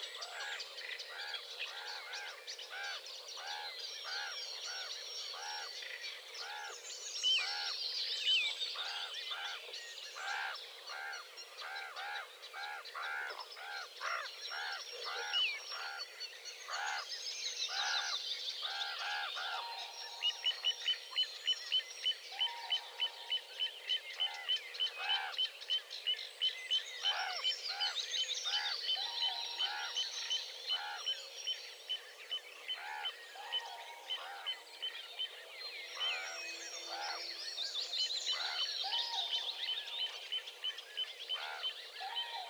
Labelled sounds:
Northern Raven (Corvus corax)
- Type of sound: call
- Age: adult, juvenile
- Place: Bautzen (near Elsterheide), Saxony, Germany
- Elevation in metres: 120
- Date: 2023-05-28 00:00
- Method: in the hand
- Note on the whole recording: Deux adultes étaient accompagnés, pendant tout notre séjour par 3 juvéniles. Les échanges vocaux étaient fréquents et intenses. AUDACITY : extrait d'un long rush / Filtre passe haut à 500 Db et à 48 HZ / Ôté artefacts